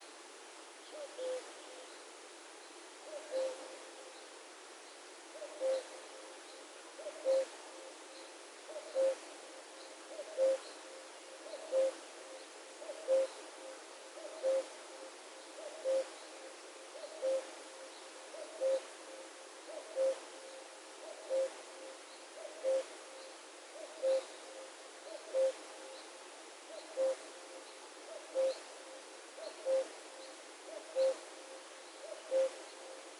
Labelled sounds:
Common Cuckoo (Cuculus canorus)
- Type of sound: song
- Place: East of awo-Senioren Haunstetten - near Augsburg, Germany
- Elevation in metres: 500
- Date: 2015-06-11 17:00